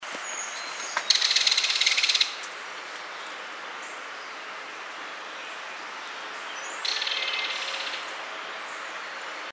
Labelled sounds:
Belted Kingfisher (Megaceryle alcyon)
- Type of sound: call
- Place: W Lancaster, Lancaster Co., Pennsylvania, United States
- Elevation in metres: 130
- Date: 2012-05-07 11:40
- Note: Natural call from a male as it flew from perch and retreated down creek in response to my approach